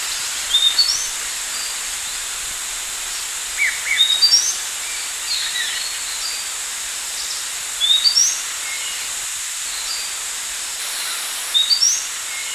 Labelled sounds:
Large-billed Leaf Warbler (Phylloscopus magnirostris)
- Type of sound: call
- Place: Sinharaja Research Center, Sabaragamuwa Province, Sri Lanka
- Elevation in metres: 480
- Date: 2007-03-08 10:00
- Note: One or two in upper storey, a few 100m below old entrance gate